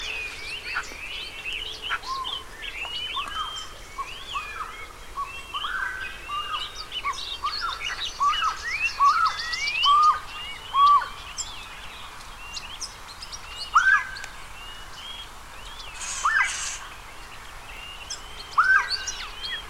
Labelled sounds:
Elegant Quail (Callipepla douglasii)
- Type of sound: call, song
- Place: Cerro de San Juan, Nayarit, Mexico
- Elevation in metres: 1000
- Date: 2002-04-06 09:00
- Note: ID certainty 100%. (Archiv. tape 147 side A track 27 seq. B)